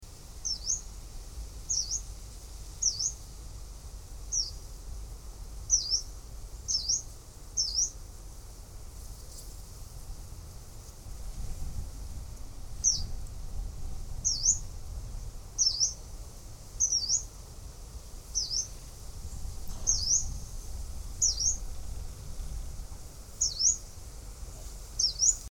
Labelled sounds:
Yellow-browed Warbler (Phylloscopus inornatus)
- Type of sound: call
- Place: Oost-Vlieland, Vlieland, Friesland, Netherlands
- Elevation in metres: 0
- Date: 2017-10-21 14:30